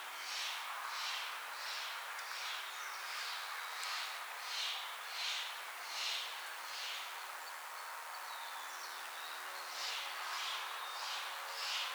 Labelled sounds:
Steller's Jay (Cyanocitta stelleri)
- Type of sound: call